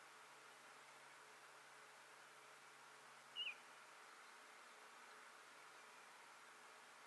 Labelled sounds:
Little Ringed Plover (Charadrius dubius)
- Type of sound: nocturnal flight call
- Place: Malmö, Malmö Municipality, Skåne län, Sweden
- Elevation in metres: 10
- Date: 2023-05-02 01:30
- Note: Nocmig